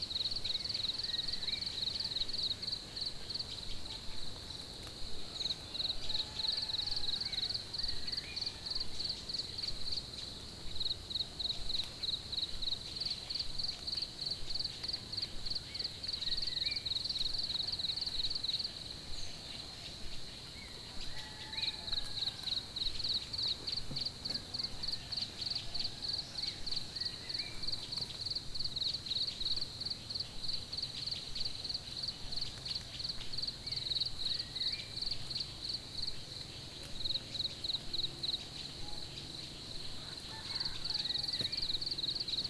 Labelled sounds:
Abbott's Babbler (Malacocincla abbotti)
- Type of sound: song
- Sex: male
- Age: adult
- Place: Protection forest, first point count on forest edge, Laos university demostration forest, Vientiane Prefecture, Laos
- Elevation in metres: 240
- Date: 2018-11-05 07:30
- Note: The third cut of the male as XC560432